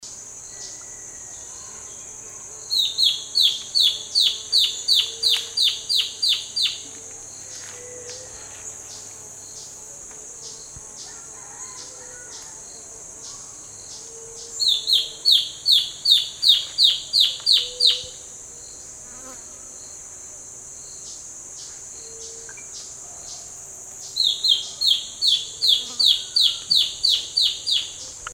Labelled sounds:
Bare-crowned Antbird (Gymnocichla nudiceps)
- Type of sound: call
- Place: Uruseca Trail, El Real, Panama
- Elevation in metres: 10
- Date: 2012-11-16 10:30